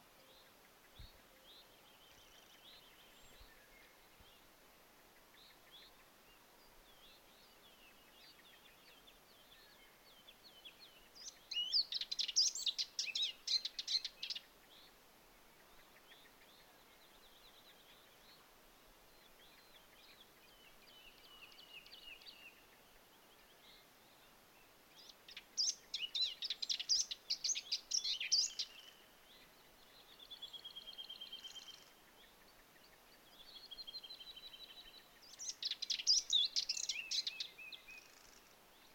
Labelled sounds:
Eastern Subalpine Warbler (Curruca cantillans)